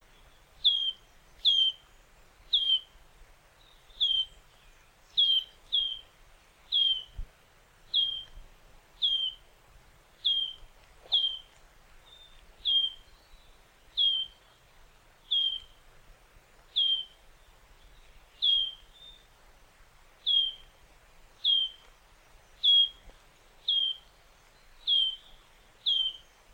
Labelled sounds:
Wood Warbler (Phylloscopus sibilatrix)
- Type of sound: call
- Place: Overberg, Utrechtse Heuvelrug, Utrecht, Netherlands
- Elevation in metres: 20
- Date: 2013-06-22 13:00